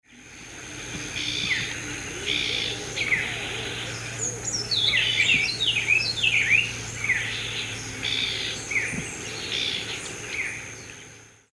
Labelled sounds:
Dusky Antbird (Cercomacroides tyrannina)
- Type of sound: call
- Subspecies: tyrannina
- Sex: male
- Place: Carchi: lower Chical road, Ecuador
- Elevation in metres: 1200
- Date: 1995-09-19 10:10